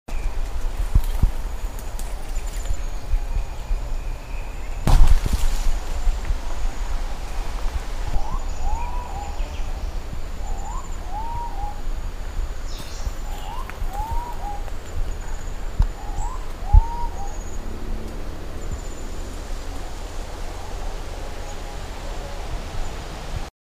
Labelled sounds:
Timor Cuckoo-Dove (Macropygia magna)
- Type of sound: song
- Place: Indonesia unspecified location on Timor, Indonesia